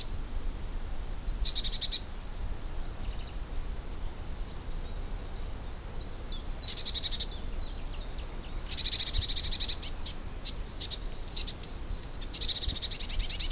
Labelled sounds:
Eurasian Blue Tit (Cyanistes caeruleus)
- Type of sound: begging call